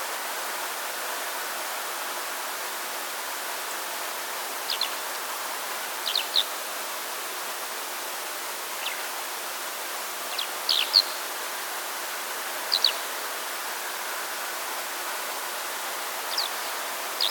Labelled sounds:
Eurasian Skylark (Alauda arvensis)
- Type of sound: nocturnal flight call